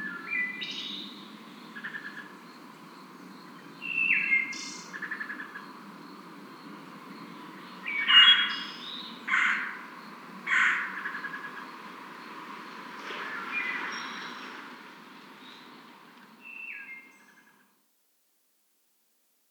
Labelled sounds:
Wood Thrush (Hylocichla mustelina)